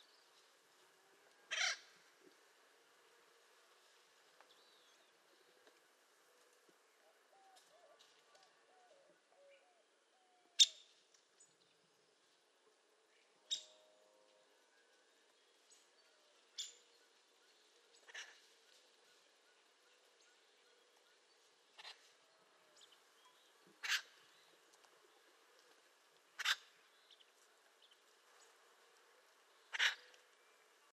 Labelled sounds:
Acorn Woodpecker (Melanerpes formicivorus)
- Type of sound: call